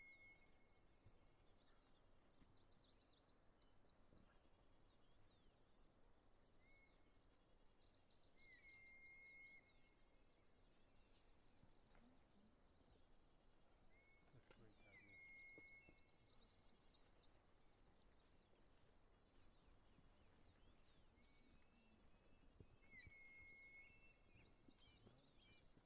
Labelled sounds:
Chinese Monal (Lophophorus lhuysii)
- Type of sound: song